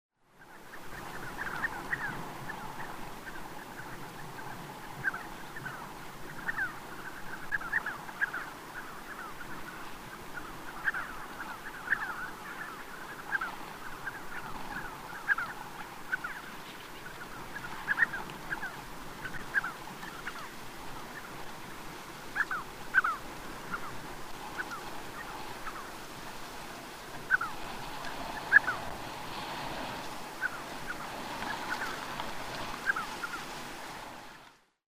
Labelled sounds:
Spotted Sandgrouse (Pterocles senegallus)
- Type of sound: flight call
- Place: Muntasar Oasis, Dhofar Governorate, Oman
- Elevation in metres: 130
- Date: 2023-01-23 09:30